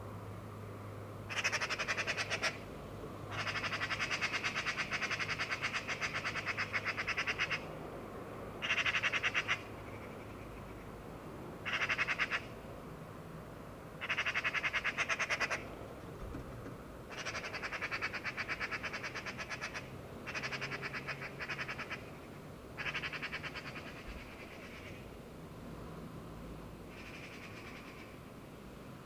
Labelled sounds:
Eurasian Magpie (Pica pica)
- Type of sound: call
- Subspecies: pica
- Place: IJsselstein, IJsselstein, Utrecht, Netherlands
- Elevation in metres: 0
- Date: 2020-06-07 08:00